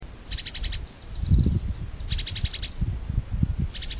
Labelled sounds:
Spix's Spinetail (Synallaxis spixi)
- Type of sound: call
- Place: Banhado do Maçarico region, Rio Grande, Rio Grande do Sul, Brazil
- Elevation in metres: 3
- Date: 2011-10-11 07:00
- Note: After playback; in bush in sawgrass - bullrush marsh